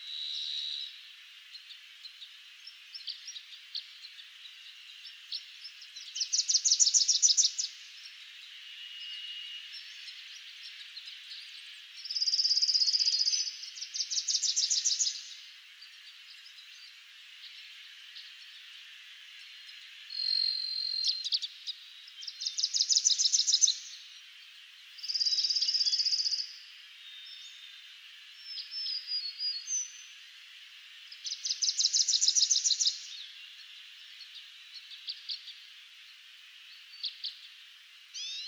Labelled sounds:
Orange-crowned Warbler (Leiothlypis celata)
- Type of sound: song